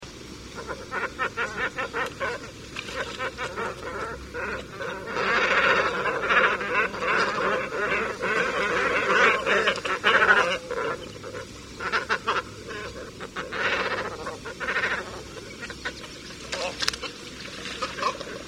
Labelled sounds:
Great Cormorant (Phalacrocorax carbo)
- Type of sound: call
- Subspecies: sinensis
- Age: adult, juvenile
- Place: Estany d'Ivars-Vilasana, El Pla d'Urgell, Catalunya, Spain
- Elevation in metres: 240
- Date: 2021-11-26 16:00